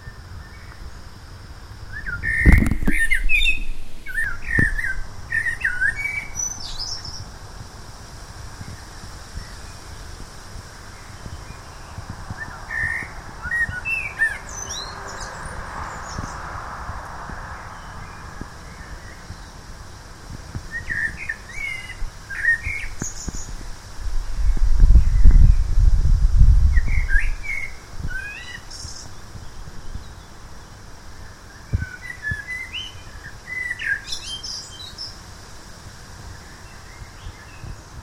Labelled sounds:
Common Blackbird (Turdus merula)
- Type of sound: song